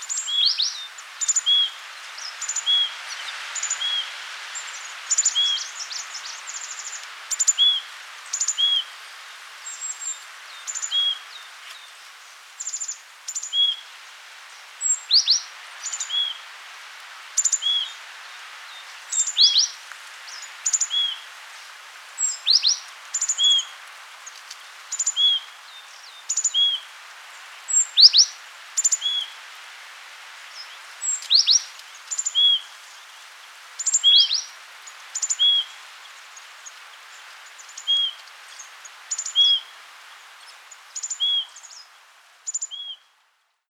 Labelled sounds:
Green-backed Tit (Parus monticolus)